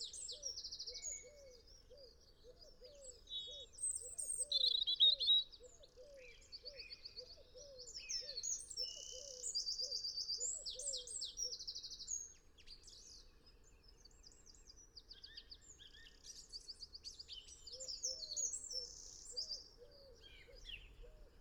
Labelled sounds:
European Robin (Erithacus rubecula)
- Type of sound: song